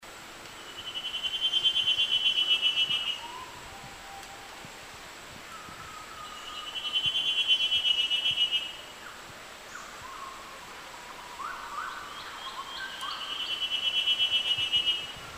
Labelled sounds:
Frilled Monarch (Arses telescopthalmus)
- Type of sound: call
- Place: nr Kwatu Lodge, Elevala River, Papua New Guinea
- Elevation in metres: 150
- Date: 2009-08-17 07:00